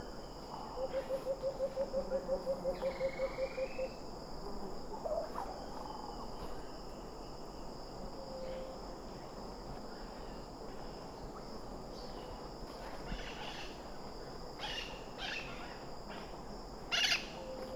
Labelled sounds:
Scarlet-hooded Barbet (Eubucco tucinkae)
- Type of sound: song
- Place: Machu Huasi Lake, Alto Madre de Dios, Peru
- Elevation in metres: 500
- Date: 2012-10-24 10:58